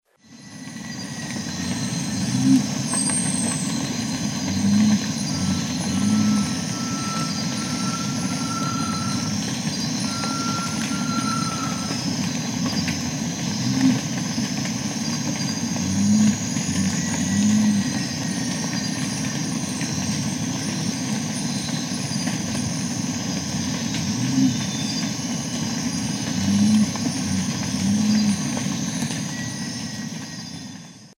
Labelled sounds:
Great Curassow (Crax rubra)
- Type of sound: song
- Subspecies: rubra
- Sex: male
- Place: Esmeraldas: Corriente Grande, Salto del Bravo, Río Bravo, Ecuador
- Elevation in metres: 250
- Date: 2001-03-21